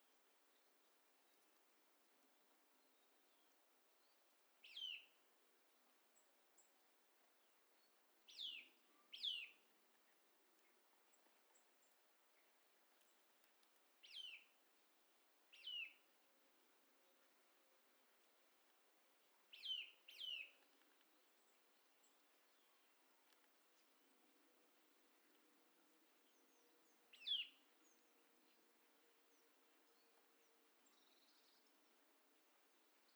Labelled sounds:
Eurasian Nuthatch (Sitta europaea)